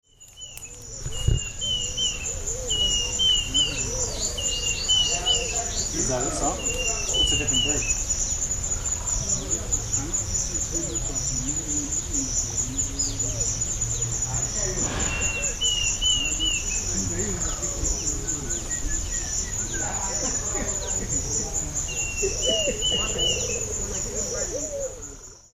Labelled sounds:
Diederik Cuckoo (Chrysococcyx caprius)
- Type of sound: song
- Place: Magunga, Homa Bay, Kenya
- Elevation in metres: 1400
- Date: 2017-03-27 17:00